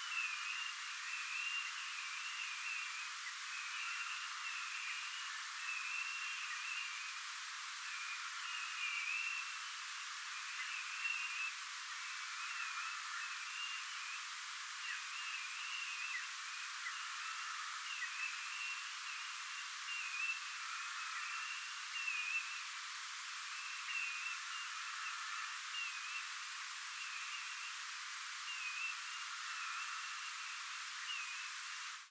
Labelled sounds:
Grey Plover (Pluvialis squatarola)
- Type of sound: nocturnal flight call